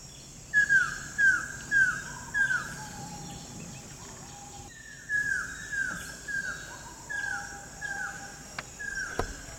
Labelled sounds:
Stork-billed Kingfisher (Pelargopsis capensis)
- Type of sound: call
- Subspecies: innominata
- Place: near Tenegang tributary, Lower Kinabatangan River, Sabah, Borneo, Malaysia
- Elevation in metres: 10
- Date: 2018-02-22 11:00